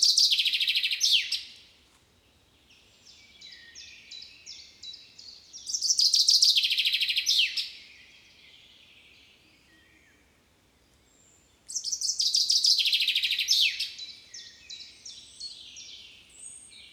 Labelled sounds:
Common Chaffinch (Fringilla coelebs)
- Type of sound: song